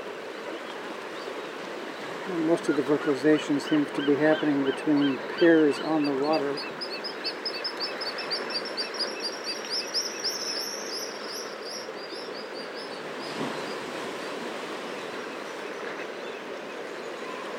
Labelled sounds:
Pigeon Guillemot (Cepphus columba)